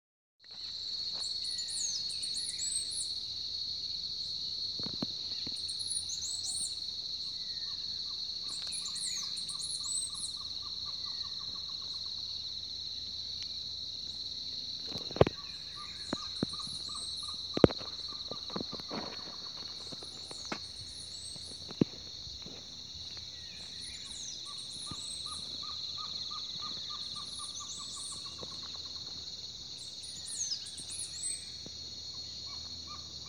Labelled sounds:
Black-headed Brushfinch (Arremon atricapillus)
- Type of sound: song
- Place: Reinita Cielo Azul ProAves Reserve, Santander, Colombia
- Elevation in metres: 1400
- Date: 2016-08-08 09:00